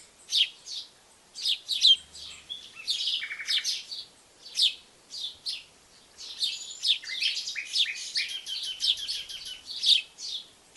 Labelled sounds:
House Sparrow (Passer domesticus)